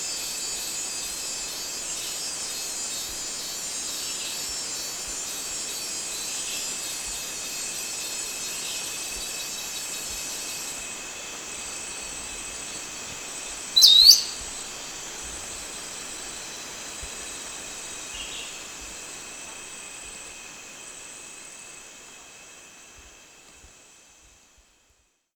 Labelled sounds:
Forest Elaenia (Myiopagis gaimardii)
- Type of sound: call